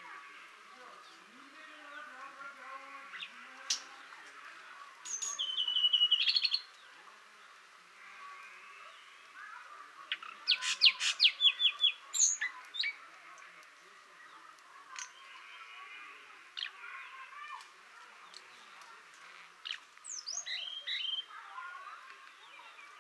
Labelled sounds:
Blue-throated Blue Flycatcher (Cyornis rubeculoides)
- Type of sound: song